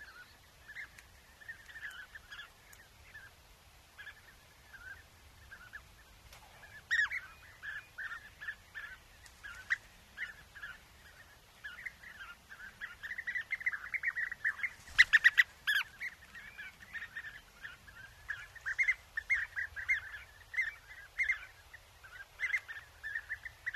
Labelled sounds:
European Bee-eater (Merops apiaster)